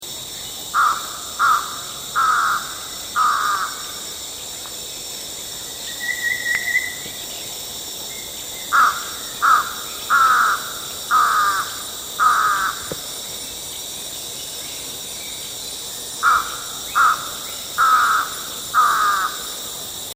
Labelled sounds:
Slender-billed Crow (Corvus enca)
- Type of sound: song
- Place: Danum Valley Field Centre, Danum Valley, Sabah, Borneo, Malaysia